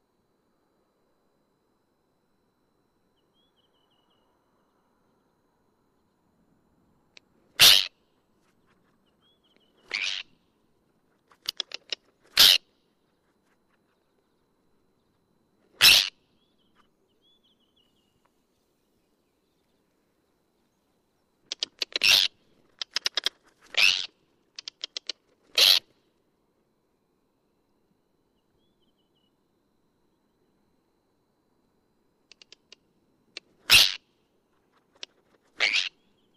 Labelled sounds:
Arctic Tern (Sterna paradisaea)
- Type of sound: alarmcalls